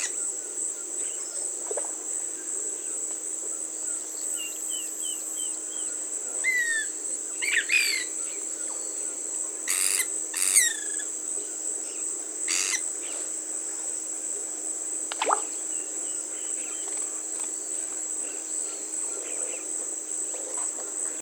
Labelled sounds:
Swainson's Flycatcher (Myiarchus swainsoni)
- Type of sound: crepuscular song